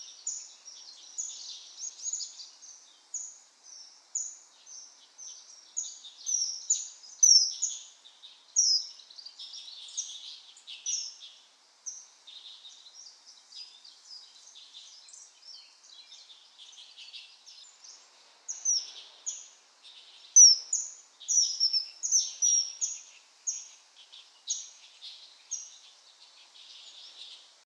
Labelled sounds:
Common Kingfisher (Alcedo atthis)
- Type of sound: call